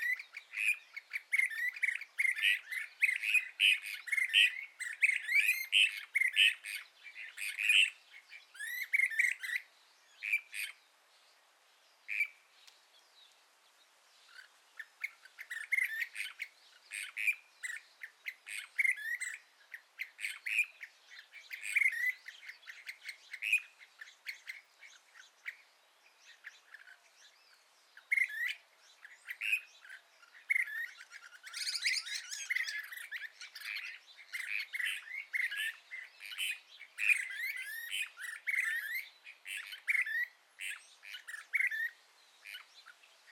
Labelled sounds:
Brown-crested Flycatcher (Myiarchus tyrannulus)
- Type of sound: call